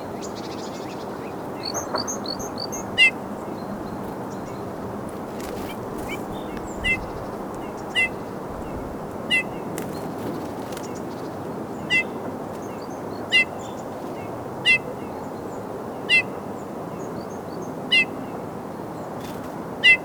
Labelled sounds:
Eurasian Bullfinch (Pyrrhula pyrrhula)
- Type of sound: call